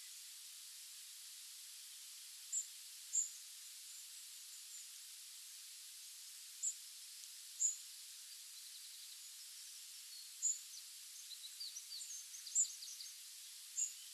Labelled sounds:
Eurasian Wren (Troglodytes troglodytes)
- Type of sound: begging call